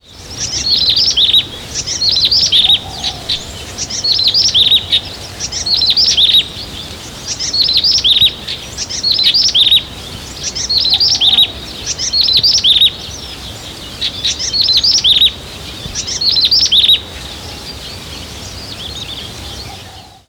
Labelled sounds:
Yellow-bellied Prinia (Prinia flaviventris)
- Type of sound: song
- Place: Hong Kong, Tai Po Kau, New Territories, China
- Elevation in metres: 160
- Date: 1991-04-06